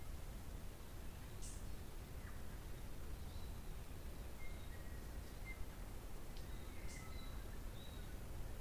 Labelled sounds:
Stitchbird (Notiomystis cincta)
- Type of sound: call
- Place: Rotokare Scenic Reserve (near Rawhitiroa), South Taranaki District, Taranaki, New Zealand
- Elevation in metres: 190
- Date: 2017-05-02 15:45